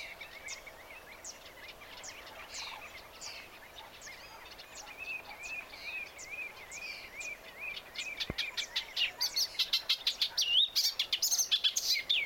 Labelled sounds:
Eurasian Reed Warbler (Acrocephalus scirpaceus)
- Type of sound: song